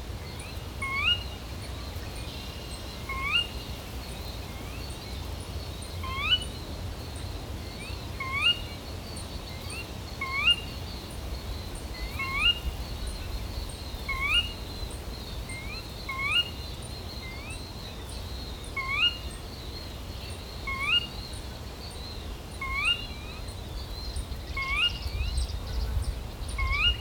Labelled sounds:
Sora (Porzana carolina)
- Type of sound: song